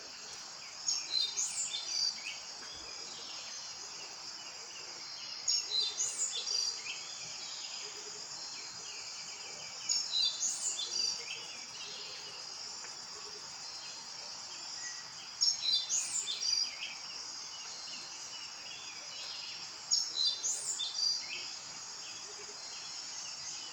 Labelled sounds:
Orange-billed Nightingale-Thrush (Catharus aurantiirostris)
- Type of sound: song
- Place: El Valle de Antón, Coclé Province, Panama
- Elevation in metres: 600
- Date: 2021-07-05 05:50
- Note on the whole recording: Two creeks in the background